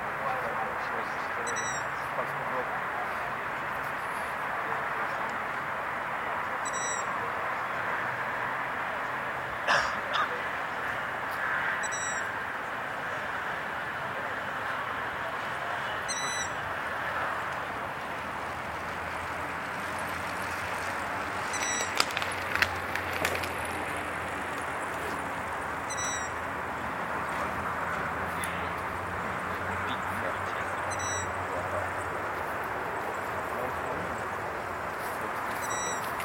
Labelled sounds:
Long-eared Owl (Asio otus)
- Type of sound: call